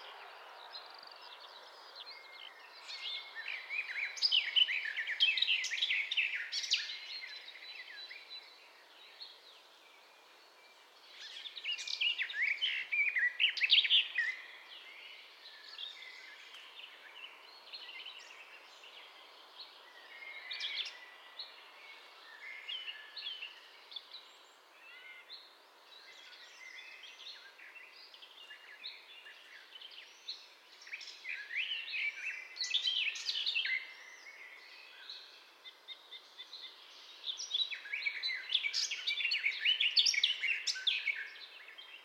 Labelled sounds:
Garden Warbler (Sylvia borin)
- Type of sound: song